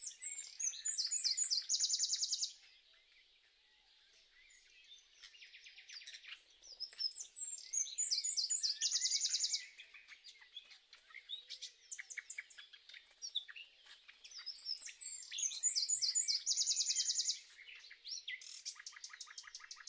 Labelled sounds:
Common Blackbird (Turdus merula)